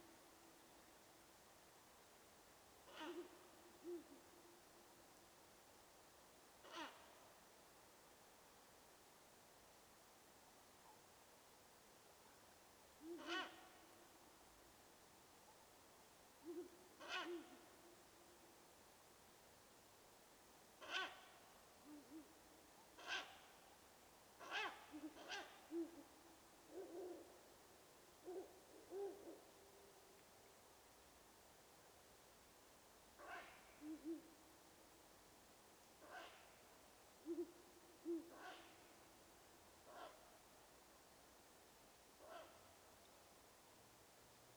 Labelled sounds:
Ural Owl (Strix uralensis)